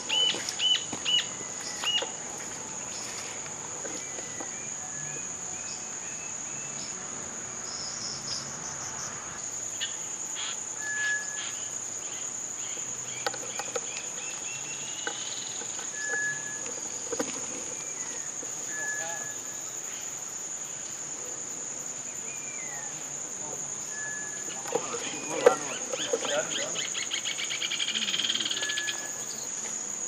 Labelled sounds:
Bluish-fronted Jacamar (Galbula cyanescens)
- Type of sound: call, song
- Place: Ramal maravilha - Porto Velho, Rondônia, Brazil
- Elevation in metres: 60
- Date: 2023-08-05 17:31